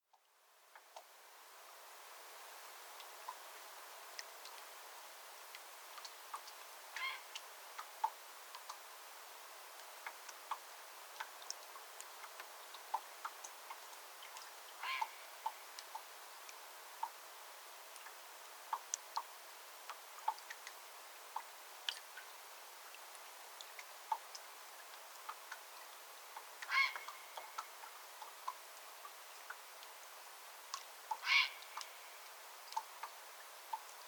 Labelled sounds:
Grey Heron (Ardea cinerea)
- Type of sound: nocturnal flight call
- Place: Robertsfors Ö, Robertsfors Municipality, Västerbottens län, Sweden
- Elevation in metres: 0
- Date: 2020-10-01 23:30